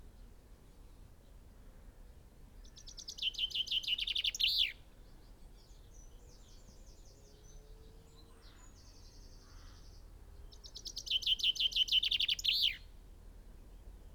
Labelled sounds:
Common Chaffinch (Fringilla coelebs)
- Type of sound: song
- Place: Ryedale District (near Helperthorpe), North Yorkshire, England, United Kingdom
- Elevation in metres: 80
- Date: 2014-04-30 06:54